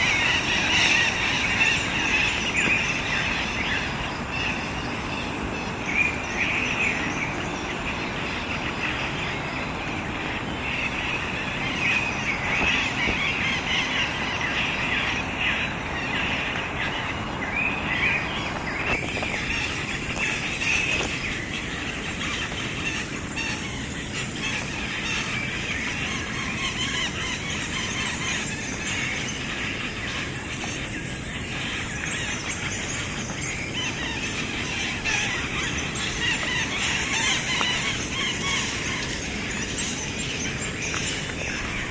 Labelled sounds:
Long-tailed Parakeet (Psittacula longicauda)
- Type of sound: flight call
- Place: Central Catchment Nature Reserve, Singapore
- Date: 2020-02-12 08:51
- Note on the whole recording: A flock of >30 birds flying around. Converted to sound file from a video taken on my phone and frequencies above 4khz are unfortunately quite poorly captured